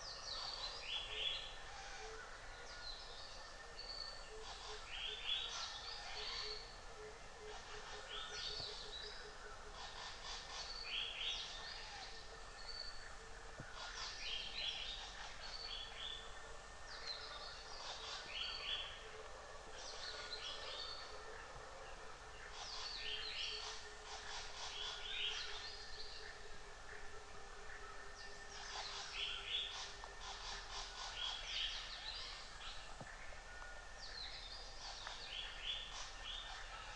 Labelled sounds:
Velvet-mantled Drongo (Dicrurus modestus)
- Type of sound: call